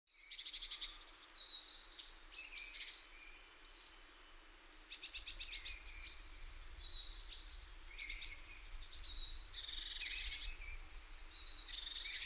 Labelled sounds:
Eurasian Nuthatch (Sitta europaea)
- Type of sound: call
- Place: Gmina Lipowiec Kościelny, mławski, mazowieckie, Poland
- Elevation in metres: 170
- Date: 2017-03-10 08:00